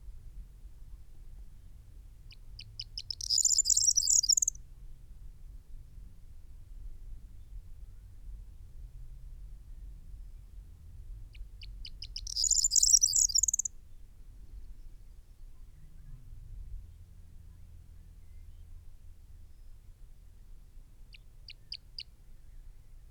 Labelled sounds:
Corn Bunting (Emberiza calandra)
- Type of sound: song